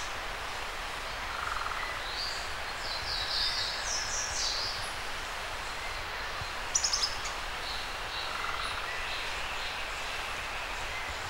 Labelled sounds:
Bay-ringed Tyrannulet (Phylloscartes sylviolus)
- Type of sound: song